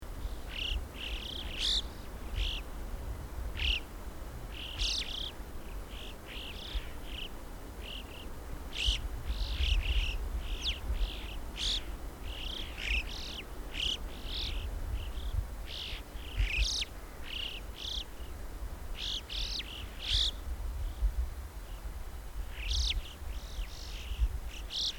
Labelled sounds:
Alpine Chough (Pyrrhocorax graculus)
- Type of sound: call
- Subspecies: graculus
- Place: Mayens des Cotter, Switzerland
- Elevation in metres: 2200
- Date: 2010-05-03 12:00
- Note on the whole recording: About 50 birds gaining hight in front of me. Part of a group of 300+ individuals